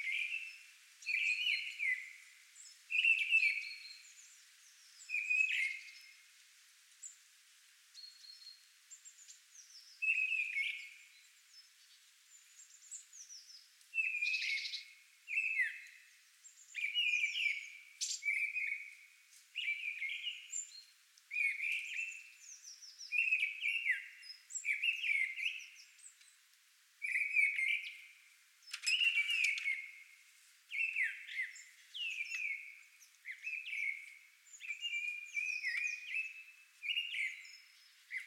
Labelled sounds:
Mistle Thrush (Turdus viscivorus)
- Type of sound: song